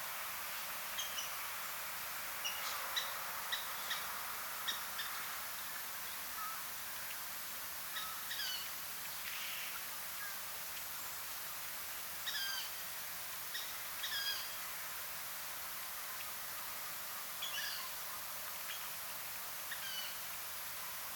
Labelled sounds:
Water Rail (Rallus aquaticus)
- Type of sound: call